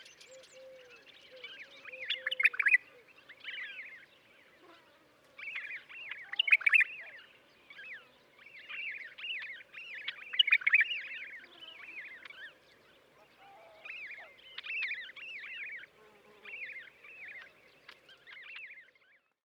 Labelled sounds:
Grey Hypocolius (Hypocolius ampelinus)
- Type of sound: call